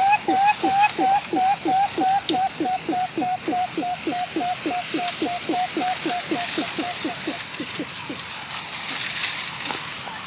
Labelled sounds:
Red-chested Flufftail (Sarothrura rufa)
- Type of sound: call